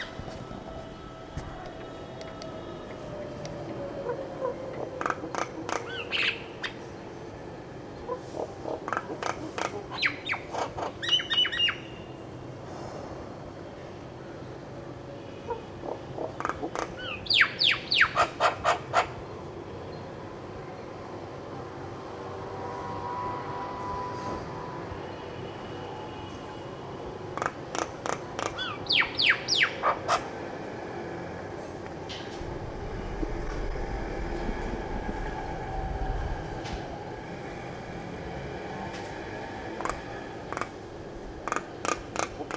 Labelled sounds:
Common Myna (Acridotheres tristis)
- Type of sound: song
- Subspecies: tristis
- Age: adult
- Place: Pune, Pune, Maharashtra, India
- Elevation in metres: 600
- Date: 2011-07-11 13:00